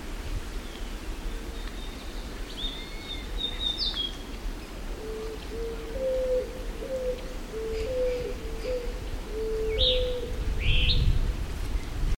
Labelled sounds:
Pacific Elaenia (Myiopagis subplacens)
- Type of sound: call